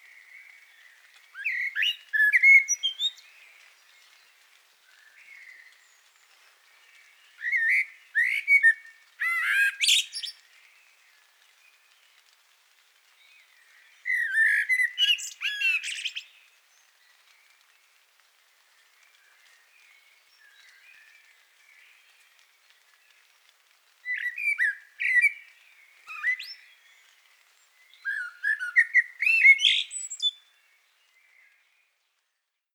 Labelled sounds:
Common Blackbird (Turdus merula)
- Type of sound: dawn song